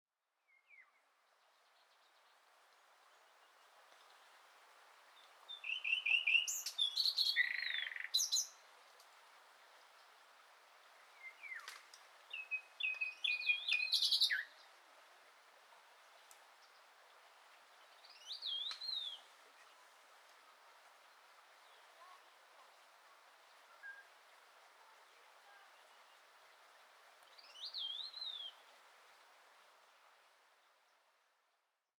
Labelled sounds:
Common Nightingale (Luscinia megarhynchos)
- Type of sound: song
- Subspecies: golzii
- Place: Rushon, Vilojati Muxtori Kūhistoni Badaxşon, Tajikistan
- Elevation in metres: 2000
- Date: 2022-06-19 09:00